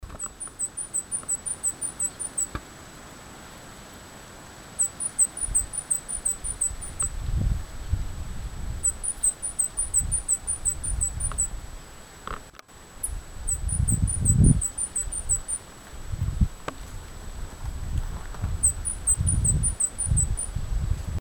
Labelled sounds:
Sao Francisco Sparrow (Arremon franciscanus)
- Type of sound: song
- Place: Riacho dos Machados - MG, Brazil
- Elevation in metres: 800
- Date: 2009-07-25 16:30
- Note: After playback of Arremon semitorquatus